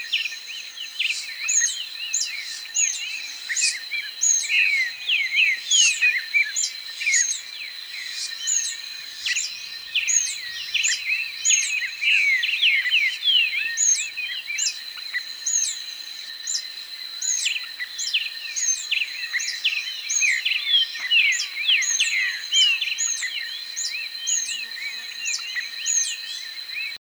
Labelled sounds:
Scale-throated Hermit (Phaethornis eurynome)
- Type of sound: song